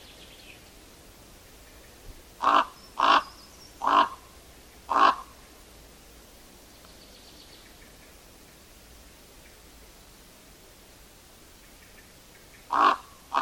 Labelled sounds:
Northern Raven (Corvus corax)
- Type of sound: call